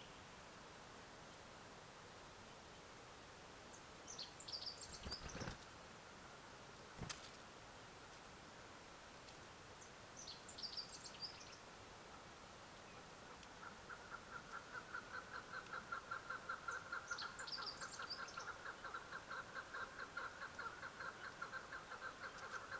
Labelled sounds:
Chukar Partridge (Alectoris chukar)
- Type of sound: song